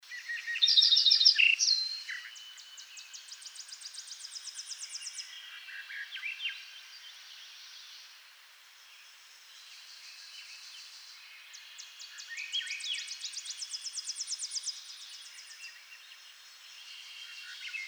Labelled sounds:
Lincoln's Sparrow (Melospiza lincolnii)
- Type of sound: song
- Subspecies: lincolnii
- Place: Beaver Lake Recreation Site, Liard Highway Km 10, British Columbia, Canada
- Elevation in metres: 550
- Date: 2014-06-15 03:20